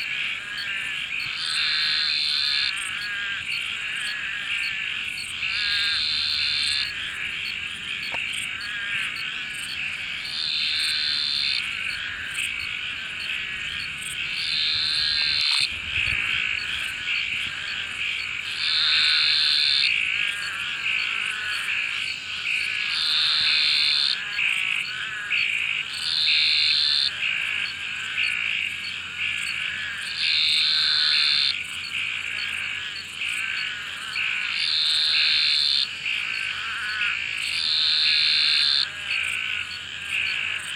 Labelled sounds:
Green Toad (Anaxyrus debilis)
- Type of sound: advertisement call
- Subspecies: debilis
- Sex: male
- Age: adult
- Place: Cotulla, Dimmit County, Texas, United States
- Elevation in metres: 140
- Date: 2013-06-14 21:05
- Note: It rained 5 inches here earlier in the day